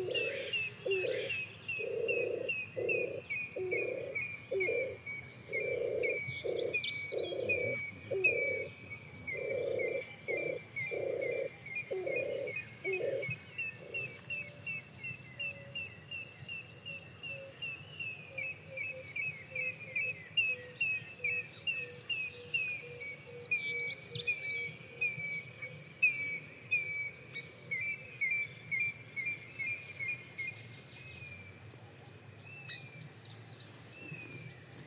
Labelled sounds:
African Grey Hornbill (Lophoceros nasutus)
- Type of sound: song